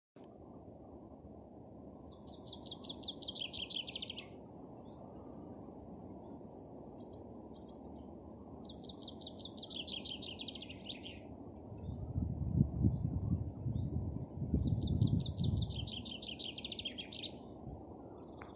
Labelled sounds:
Common Chaffinch (Fringilla coelebs)
- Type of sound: begging call
- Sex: male
- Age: adult
- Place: Campo de Gibraltar (near Algeciras), Cádiz, Andalusia, Spain
- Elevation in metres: 20
- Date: 2020-03-06 16:30